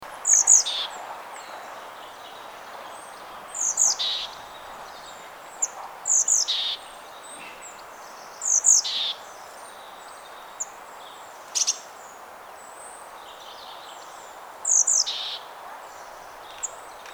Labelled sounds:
Mexican Chickadee (Poecile sclateri)
- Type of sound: song
- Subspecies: sclateri
- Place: Parque Ejidal San Nicolás Totolapan, Distrito Federal, Mexico
- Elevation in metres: 2900
- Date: 2015-03-15 11:10